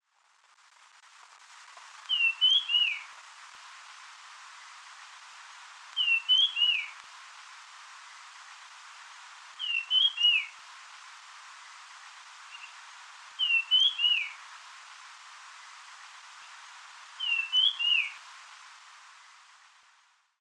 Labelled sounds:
Puff-throated Babbler (Pellorneum ruficeps)
- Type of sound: subsong
- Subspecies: acrum
- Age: adult
- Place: Timah Tasoh Dam, Perlis, Malaysia
- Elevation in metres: 30
- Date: 2024-02-11 17:00